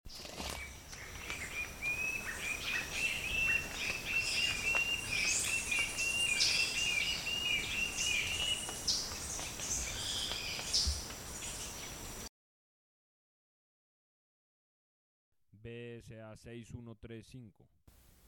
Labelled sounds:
Bronzy Jacamar (Galbula leucogastra)
- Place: PNN Chiribiquete, cunaré- Amú, Colombia
- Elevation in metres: 350
- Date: 2001-01-02